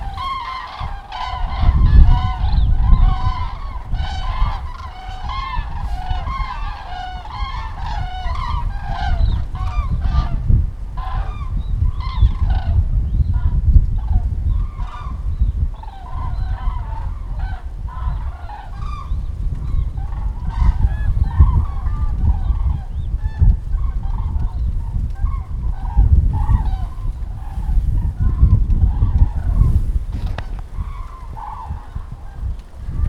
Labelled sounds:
Common Crane (Grus grus)